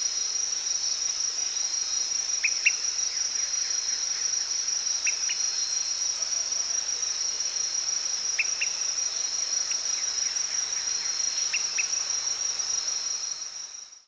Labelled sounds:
Olive-sided Flycatcher (Contopus cooperi)
- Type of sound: call